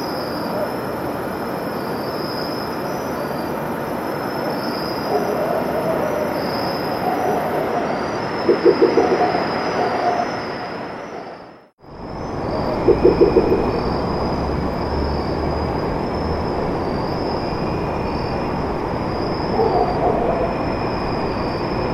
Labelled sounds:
Spectacled Owl (Pulsatrix perspicillata)
- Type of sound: call